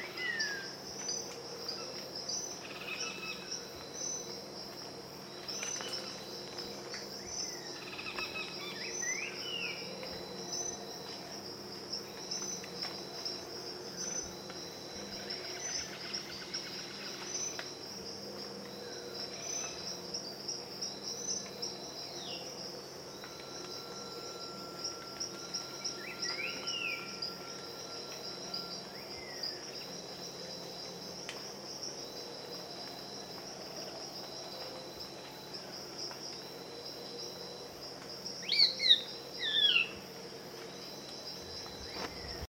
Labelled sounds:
Band-tailed Manakin (Pipra fasciicauda)
- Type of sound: call